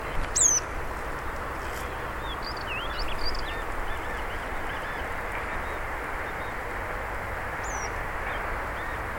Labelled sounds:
Red-throated Pipit (Anthus cervinus)
- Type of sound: flight call
- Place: Larnaca Sewage Works, Cyprus
- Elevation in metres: 2
- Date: 2013-03-01 06:37
- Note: flying bird